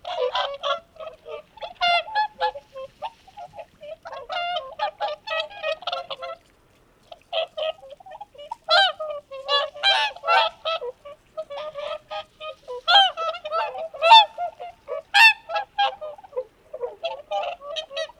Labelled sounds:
Whooper Swan (Cygnus cygnus)
- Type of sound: call